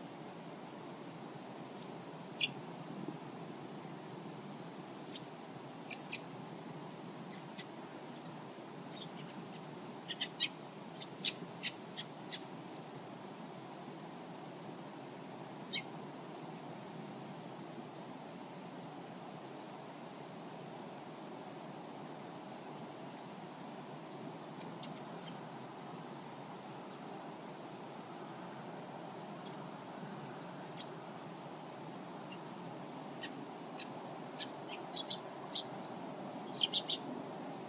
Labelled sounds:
Eurasian Tree Sparrow (Passer montanus)